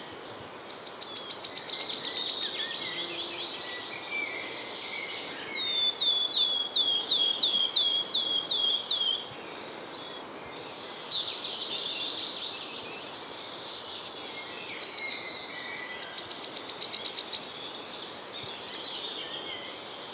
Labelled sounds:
Wood Warbler (Phylloscopus sibilatrix)
- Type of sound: song
- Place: Baggböle, Umeå, Västerbottens län, Sweden
- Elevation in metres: 10
- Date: 2016-06-05 07:00